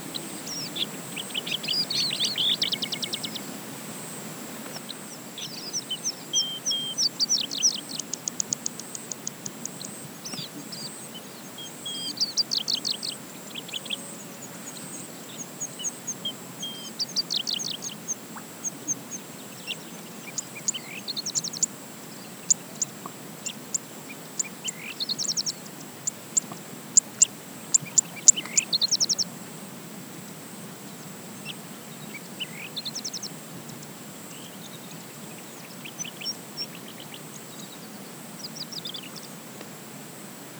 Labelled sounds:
Horsfield's Bush Lark (Mirafra javanica)